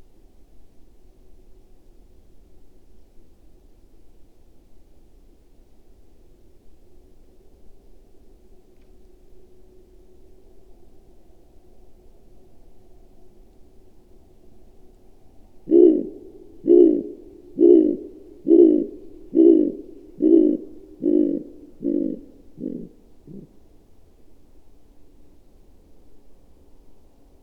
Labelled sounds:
Great Grey Owl (Strix nebulosa)
- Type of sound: song